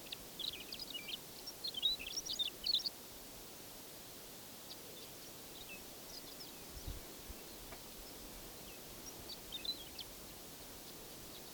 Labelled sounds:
Thick-billed Longspur (Rhynchophanes mccownii)
- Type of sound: song